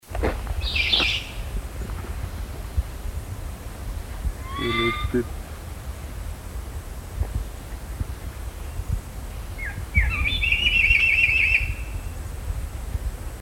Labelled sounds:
Yellow-bibbed Lory (Lorius chlorocercus)
- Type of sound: call, flight call
- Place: Mt Austen, Guadalcanal, Solomon Islands
- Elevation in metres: 360
- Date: 2006-11-20 06:05
- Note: Seen while flying. Tape ref. B 416-420